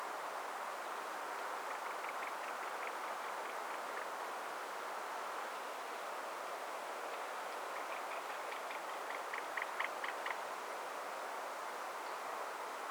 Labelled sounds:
Common Moorhen (Gallinula chloropus)
- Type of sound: alarm call, flight call, nocturnal flight call
- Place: Saint-Pierre-Quiberon, Morbihan, Bretagne, France
- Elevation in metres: 10
- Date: 2020-04-05 04:36
- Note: NocMig recording. A flighing bird, no echo